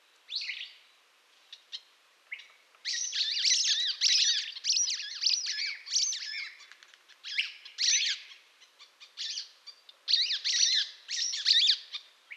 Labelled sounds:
Sulphur-bellied Flycatcher (Myiodynastes luteiventris)